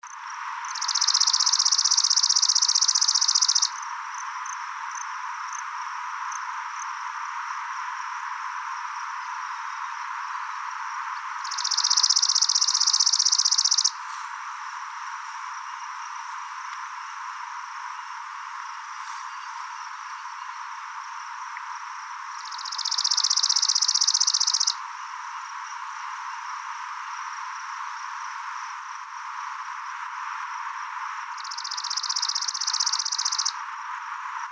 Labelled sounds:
Chipping Sparrow (Spizella passerina)
- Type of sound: song
- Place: Sundance, Crook, Wyoming, United States
- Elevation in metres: 1800
- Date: 2013-05-26 08:30